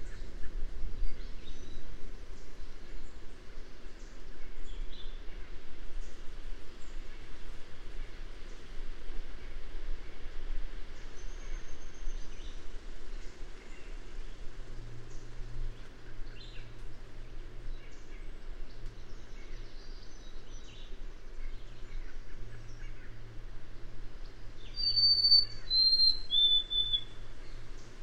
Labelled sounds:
White-throated Sparrow (Zonotrichia albicollis)